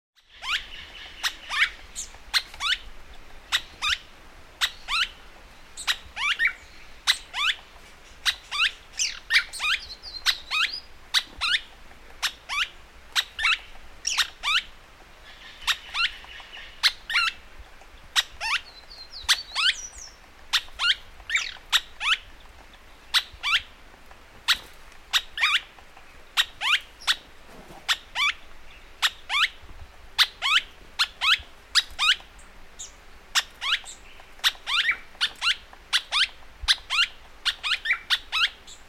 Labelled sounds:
White-eyed Foliage-gleaner (Automolus leucophthalmus)
- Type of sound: song
- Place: Fazenda Recanto do Sauá, Monteiro Lobato, São Paulo, Brazil
- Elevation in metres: 950
- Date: 2012-07-26 08:30